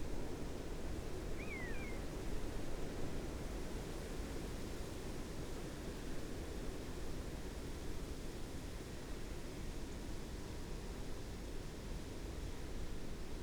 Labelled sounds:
Common Buzzard (Buteo buteo)
- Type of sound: call, flight call
- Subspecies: buteo
- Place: Ryedale District (near West Lutton), North Yorkshire, England, United Kingdom
- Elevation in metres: 90
- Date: 2021-10-27 07:56